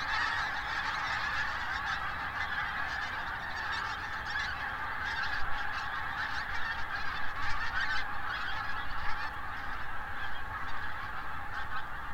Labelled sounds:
Pink-footed Goose (Anser brachyrhynchus)
- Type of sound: flight call